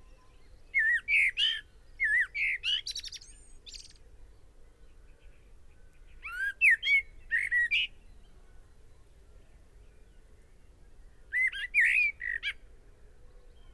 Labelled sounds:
Common Blackbird (Turdus merula)
- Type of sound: song